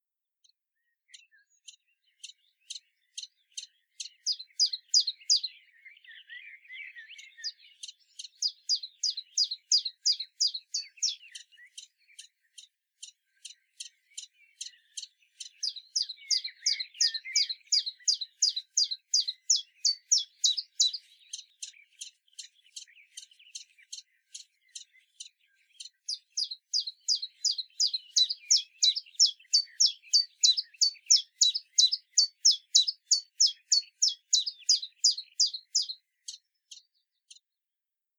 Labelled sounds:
Common Chiffchaff (Phylloscopus collybita)
- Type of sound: song
- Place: Zwillbrocker Venn, Vreden, Nordrhein-Westfalen, Germany
- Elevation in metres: 30
- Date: 2015-05-15 15:04